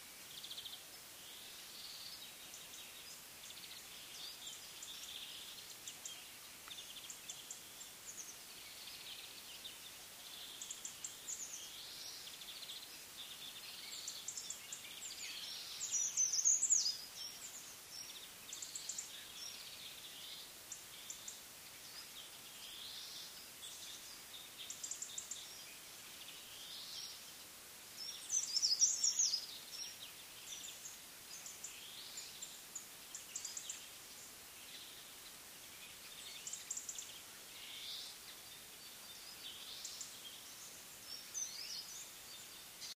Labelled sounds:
Short-toed Treecreeper (Certhia brachydactyla)